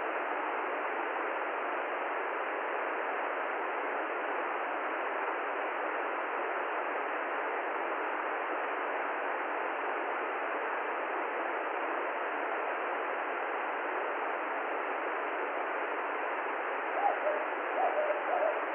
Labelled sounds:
African Wood Owl (Strix woodfordii)
- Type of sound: call